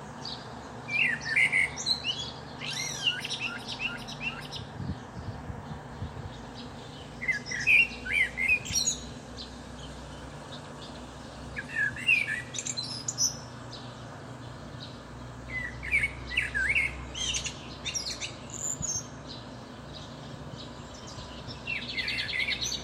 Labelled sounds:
Common Blackbird (Turdus merula)
- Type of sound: song